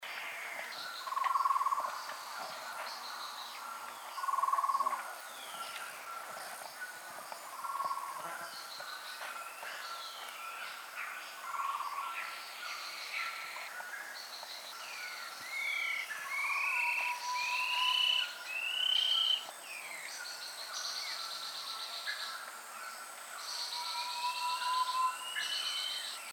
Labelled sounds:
Tapajos Antpitta (Myrmothera subcanescens)
- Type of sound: alarm call, song
- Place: Rio Cristalino, Alta Floresta, Mato Grosso, Brazil
- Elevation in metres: 260
- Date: 2008-08-28 17:08
- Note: DCB 639-6p